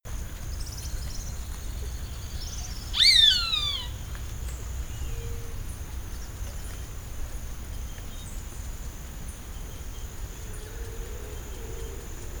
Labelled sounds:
Roadside Hawk (Rupornis magnirostris)
- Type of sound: song
- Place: Finca Bayano (La Jagua Marsh), Panama
- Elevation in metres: 0
- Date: 2018-01-19 06:52